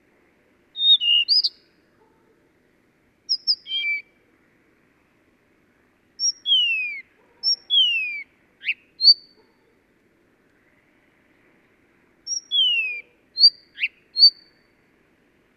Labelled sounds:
Blyth's Reed Warbler (Acrocephalus dumetorum)
- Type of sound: song